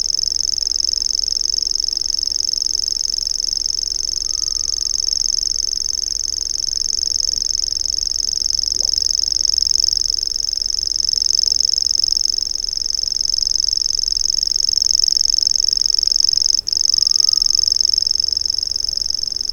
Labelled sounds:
Common Grasshopper Warbler (Locustella naevia)
- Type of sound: song